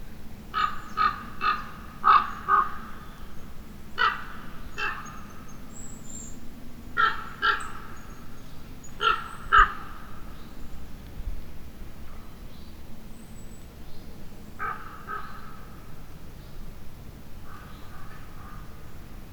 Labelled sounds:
Northern Raven (Corvus corax)
- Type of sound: call
- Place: Saxony (near Rietschen), Dresden, Sachsen, Germany
- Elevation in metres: 150
- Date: 2017-08-04 07:00